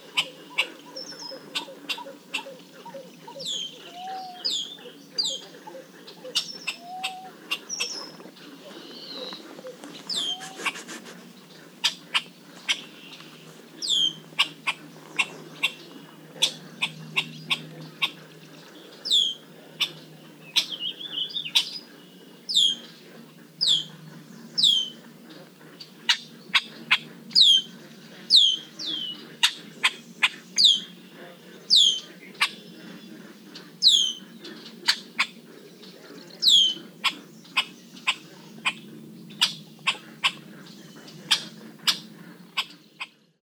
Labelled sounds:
Red-winged Blackbird (Agelaius phoeniceus)